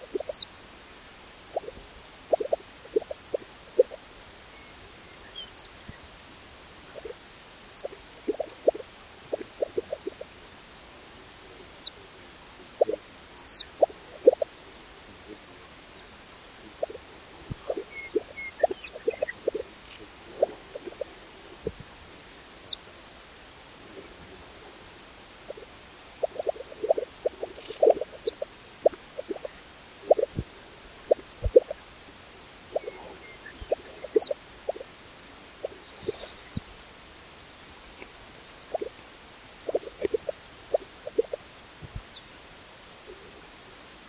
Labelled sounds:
Gunnison Grouse (Centrocercus minimus)
- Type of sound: song